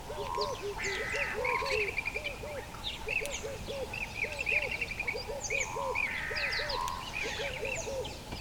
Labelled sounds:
Blue-cheeked Bee-eater (Merops persicus)
- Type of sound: call
- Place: Mahove Tent Camp, Gonarezhou National Park, Zimbabwe
- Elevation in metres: 170
- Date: 2022-03-30 09:30